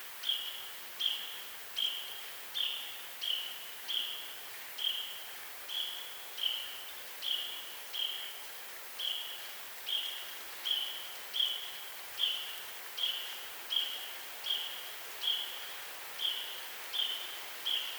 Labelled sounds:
Carolina Wren (Thryothorus ludovicianus)
- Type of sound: call